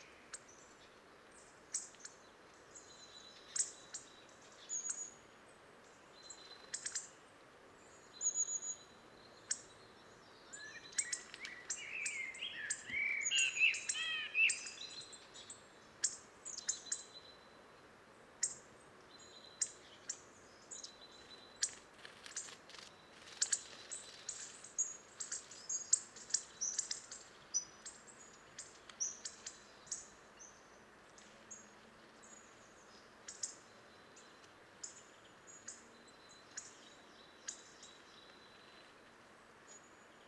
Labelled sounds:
Hawfinch (Coccothraustes coccothraustes)